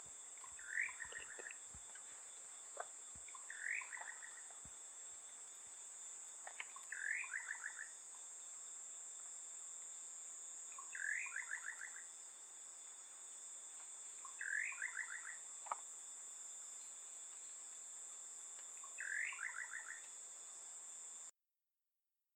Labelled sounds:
Little Nightjar (Setopagis parvula)
- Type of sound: song
- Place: Santa Teresa, Poconé, Mato Grosso, Brazil
- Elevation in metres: 110
- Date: 2019-10-03 19:30